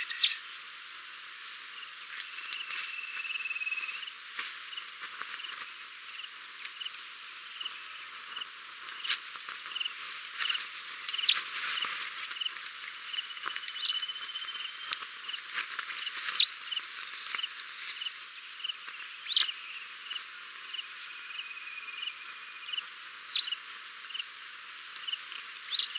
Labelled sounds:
Plain-backed Pipit (Anthus leucophrys)